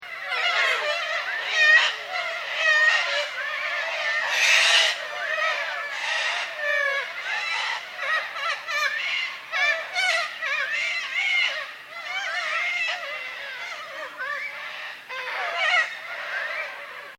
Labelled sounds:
Little Corella (Cacatua sanguinea)
- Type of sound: call
- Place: East Baines River, Gregory NP, NT, Australia
- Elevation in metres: 112
- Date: 1993-08-27 06:25
- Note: harsh and tri-syllabic calls from circling flock